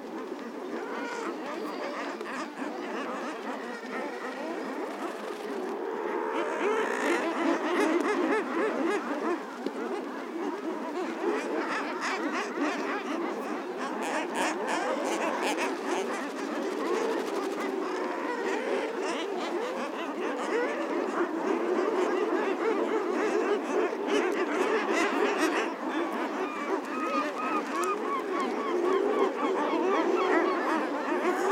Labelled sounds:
Common Murre (Uria aalge)
- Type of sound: call